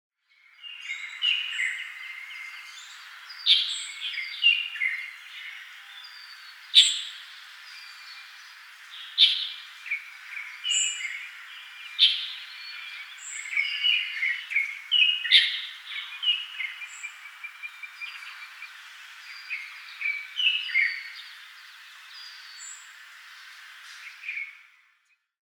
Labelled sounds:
Grey-backed Thrush (Turdus hortulorum)
- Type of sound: call
- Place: Tianlin Community, Shanghai, China
- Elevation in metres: 10
- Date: 2021-04-06 08:00